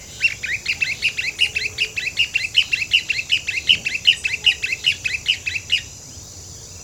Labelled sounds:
Yellow Tyrannulet (Capsiempis flaveola)
- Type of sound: song
- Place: Goiânia, Goiânia, Goiás, Brazil
- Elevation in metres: 750
- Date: 2019-06-03 08:00